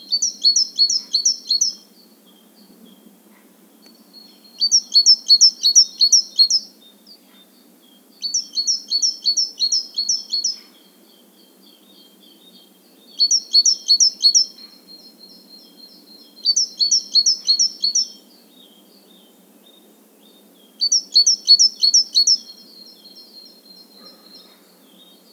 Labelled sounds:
Great Tit (Parus major)
- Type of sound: song